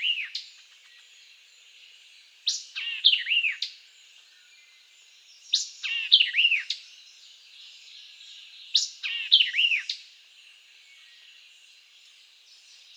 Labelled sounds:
White-eyed Vireo (Vireo griseus)
- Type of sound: dawn song